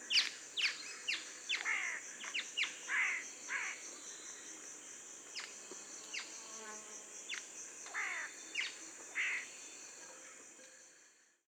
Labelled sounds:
Red-billed Helmetshrike (Prionops caniceps)
- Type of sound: call